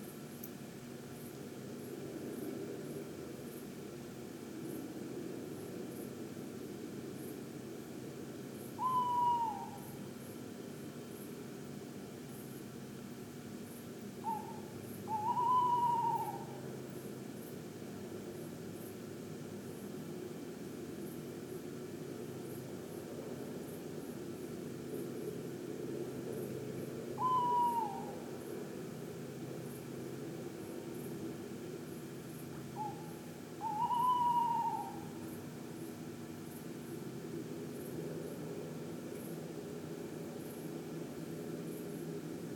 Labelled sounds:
Tawny Owl (Strix aluco)
- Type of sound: song